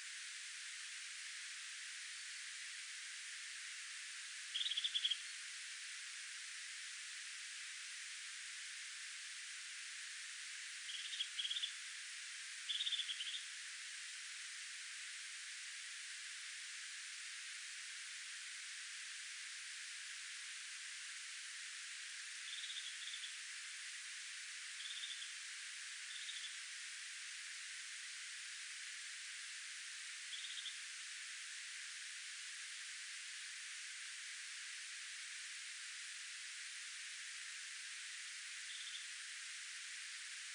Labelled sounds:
European Crested Tit (Lophophanes cristatus)
- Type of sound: song